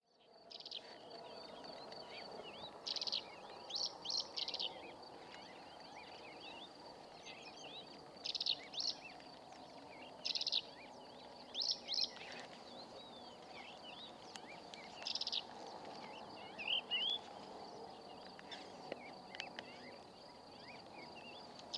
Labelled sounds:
Greater Short-toed Lark (Calandrella brachydactyla)
- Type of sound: call, song
- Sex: male
- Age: adult
- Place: Paraje Natural Brazo del Este del Guadalquivir, Spain
- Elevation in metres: 0
- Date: 2023-06-16 07:00